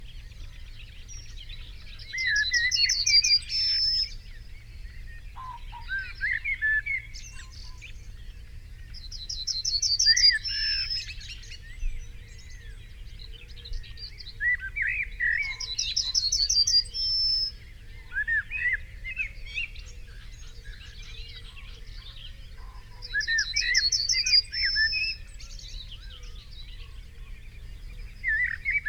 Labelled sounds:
Yellowhammer (Emberiza citrinella)
- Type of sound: song
- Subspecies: citrinella
- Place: Ryedale District, (near Helperthorpe), North Yorkshire, England, United Kingdom
- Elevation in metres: 80
- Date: 2019-05-15 04:32